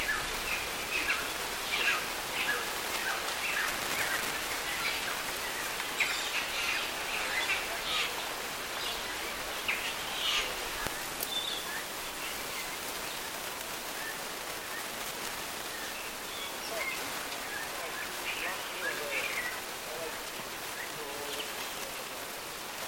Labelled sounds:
Grey Friarbird (Philemon kisserensis)
- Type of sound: call
- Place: Leti Moa Lakor, Maluku Barat Daya, Maluku, Indonesia
- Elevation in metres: 90
- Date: 2014-10-14 14:00